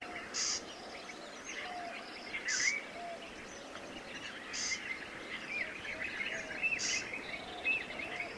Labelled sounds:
Blyth's Reed Warbler (Acrocephalus dumetorum)
- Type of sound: alarm call
- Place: Yala, Sri Lanka
- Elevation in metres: 10
- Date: 2013-12-02 06:00